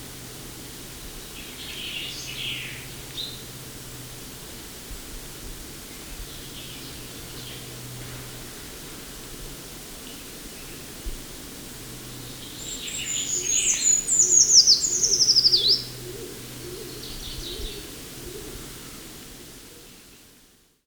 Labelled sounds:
Eurasian Treecreeper (Certhia familiaris)
- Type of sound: song